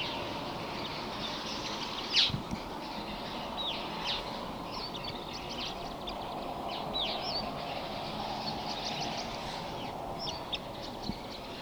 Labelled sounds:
South African Cliff Swallow (Petrochelidon spilodera)
- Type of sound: call